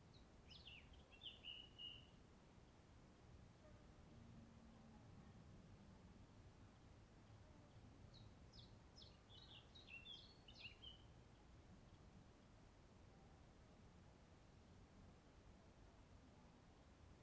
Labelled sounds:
Common Chiffchaff (Phylloscopus collybita)